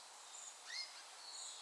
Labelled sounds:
Fieldfare (Turdus pilaris)
- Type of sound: flight call
- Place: Hov, Uppsala, Uppsala län, Sweden
- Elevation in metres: 30
- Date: 2021-10-31 07:39